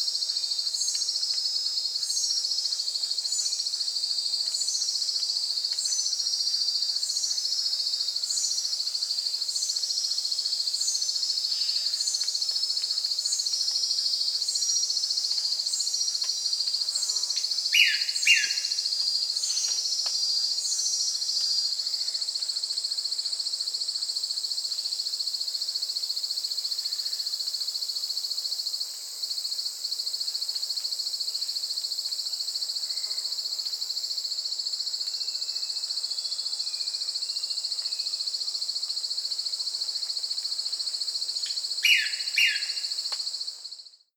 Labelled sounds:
Brownish Twistwing (Cnipodectes subbrunneus)
- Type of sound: song